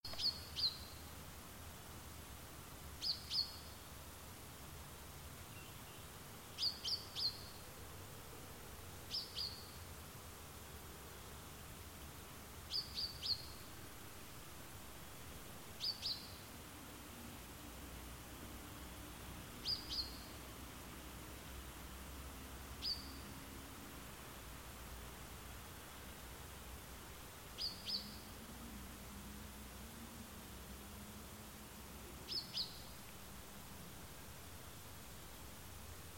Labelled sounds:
Common Chaffinch (Fringilla coelebs)
- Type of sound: song
- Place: Cape Town, Cape Town, Western Cape, South Africa
- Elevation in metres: 40
- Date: 2015-07-05 10:00
- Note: Bird seen calling from a Pine plantation